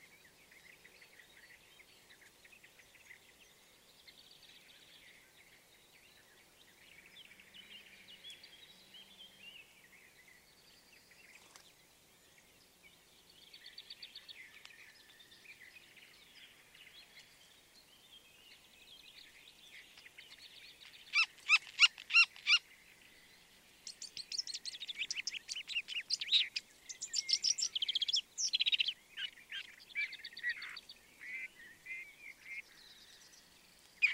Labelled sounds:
Red-backed Shrike (Lanius collurio)